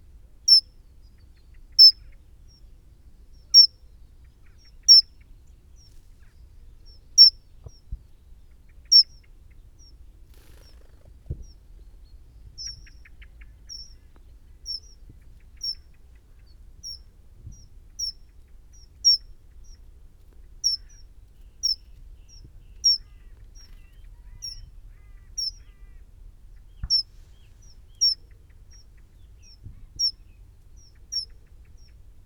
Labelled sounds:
Dunnock (Prunella modularis)
- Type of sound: call